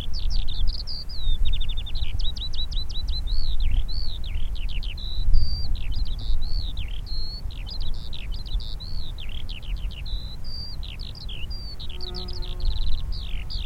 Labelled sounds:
Eurasian Skylark (Alauda arvensis)
- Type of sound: song